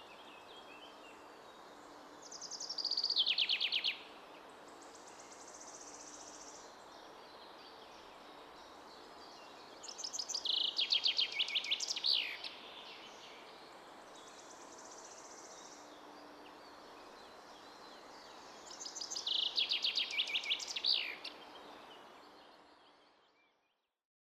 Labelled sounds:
Common Chaffinch (Fringilla coelebs)